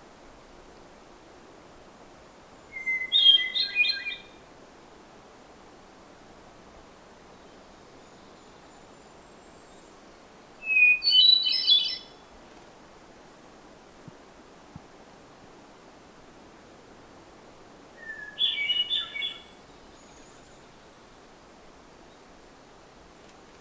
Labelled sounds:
Hermit Thrush (Catharus guttatus)
- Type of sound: song